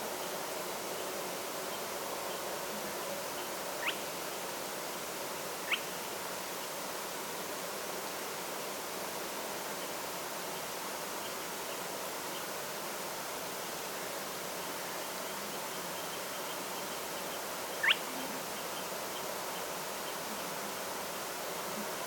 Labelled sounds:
Spotted Crake (Porzana porzana)
- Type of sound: nocturnal flight call, song
- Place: Tierp, Tierp Municipality, Uppsala län, Sweden
- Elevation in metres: 30
- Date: 2020-05-14 00:00